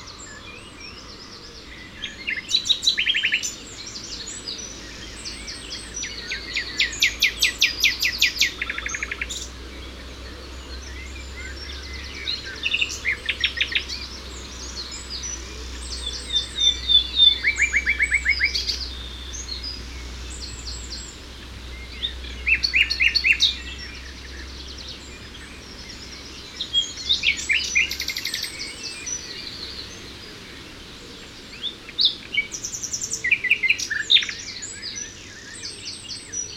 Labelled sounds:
Common Nightingale (Luscinia megarhynchos)
- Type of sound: song